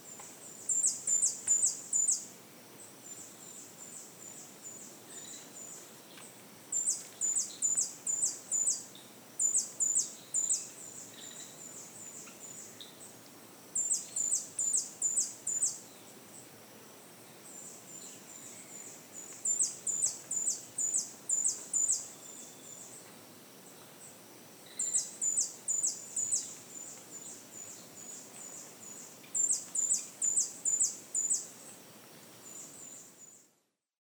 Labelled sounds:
White-chinned Sapphire (Chlorestes cyanus)
- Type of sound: song